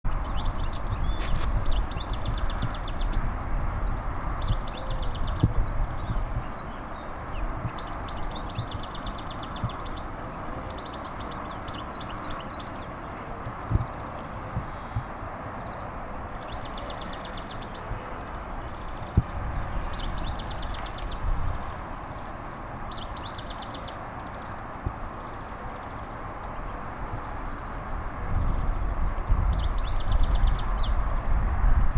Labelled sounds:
European Goldfinch (Carduelis carduelis)
- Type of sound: alarm call, song
- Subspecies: parva
- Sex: male
- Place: parque del alamillo, sevilla, andalucía, Spain
- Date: 2014-07-05
- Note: A great urban park with mediterranean natural vegetation and a lake. Un gran parque periurbano con vegetación mediterránea autóptona y un gran lago